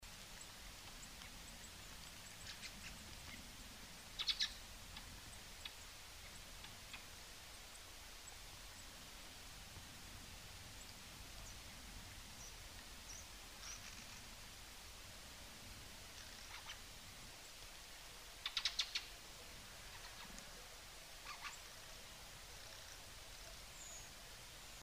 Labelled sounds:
Ring Ouzel (Turdus torquatus)
- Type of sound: call
- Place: Sierra de Segura (near La Iruela), Jaén, Andalusia, Spain
- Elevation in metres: 1800
- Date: 2018-11-03 18:00
- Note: A redwing is also heard at the end of the recording